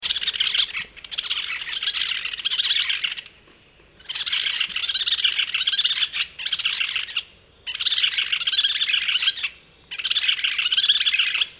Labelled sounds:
Yellow-billed Nunbird (Monasa flavirostris)
- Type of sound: song
- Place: Yasuní Research Station, Parque Nacional Yasuní, Orellana, Ecuador
- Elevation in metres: 250
- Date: 2010-08-22 15:20